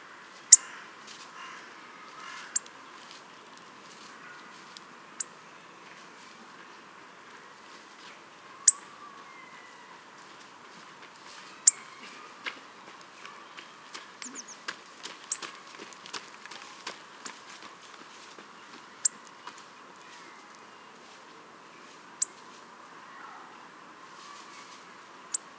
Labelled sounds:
Hawfinch (Coccothraustes coccothraustes)
- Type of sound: call